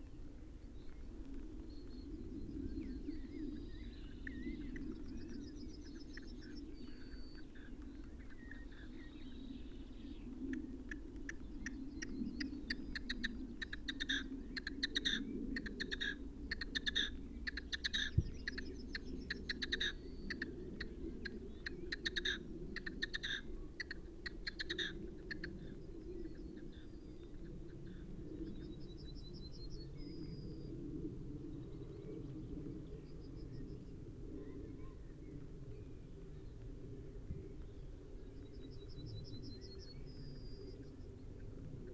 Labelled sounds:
Red-legged Partridge (Alectoris rufa)
- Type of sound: call